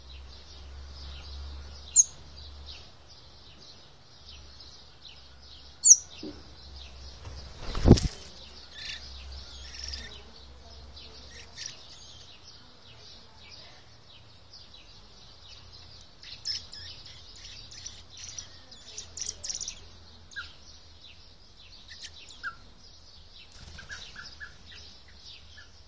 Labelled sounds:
Common Blackbird (Turdus merula)
- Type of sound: alarm call, begging call
- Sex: female
- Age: juvenile
- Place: Coria del Río, Sevilla, Andalucía, Spain
- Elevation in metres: 20
- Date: 2015-06-04 13:00
- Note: [set] In this order: - Begging calls - Fluttering sound when the mother arrives - Chirps of the fledgling getting the food - A soft alarm call when the mother leaves [A set of recordings of a fledgling blackbird making begging calls, and the female -sometimes the male too - were in the surrondings making soft alarm calls. There was a close communication in the family. Sometimes the chick was silent for a long period of time, until one of the parents make one low but very high-pitched call]